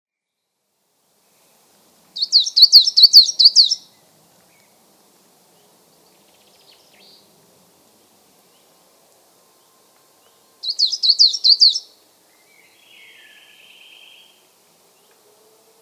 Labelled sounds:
Coal Tit (Periparus ater)
- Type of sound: song
- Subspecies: ater
- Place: Begrazingsgebied Maashorst, Uden, Netherlands
- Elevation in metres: 20
- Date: 2013-04-28 16:30